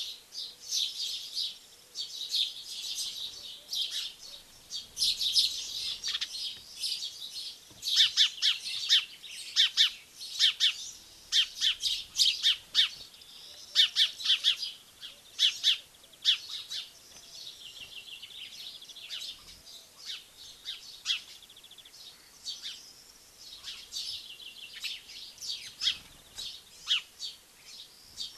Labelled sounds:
House Sparrow (Passer domesticus)